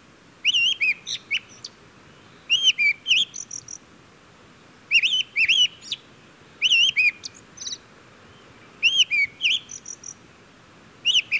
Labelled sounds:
Chiguanco Thrush (Turdus chiguanco)
- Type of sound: song